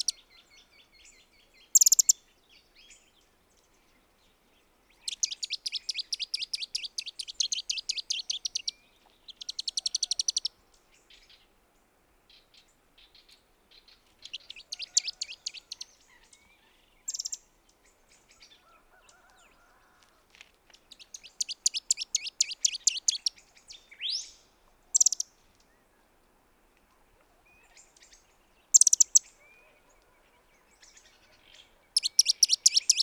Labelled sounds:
White-bellied Tyrannulet (Serpophaga munda)
- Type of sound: call